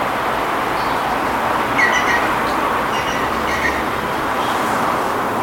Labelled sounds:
European Green Woodpecker (Picus viridis)
- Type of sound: call
- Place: Kreisfreie Stadt Kaiserslautern (near Kaiserslautern), Rheinland-Pfalz, Germany
- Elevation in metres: 280
- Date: 2021-11-02 14:30